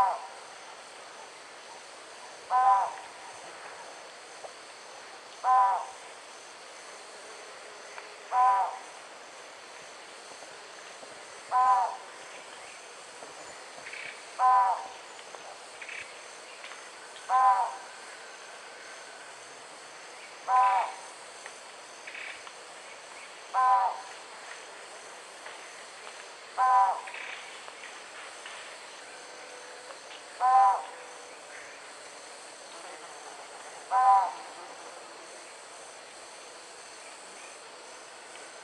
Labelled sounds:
Broad-billed Motmot (Electron platyrhynchum)